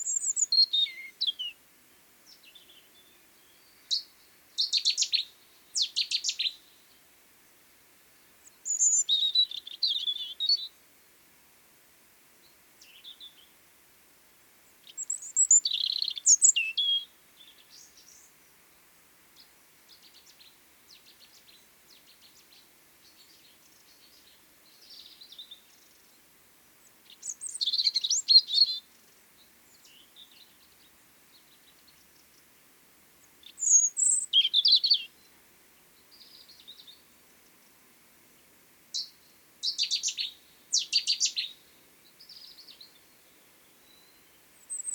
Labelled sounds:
European Robin (Erithacus rubecula)
- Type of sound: song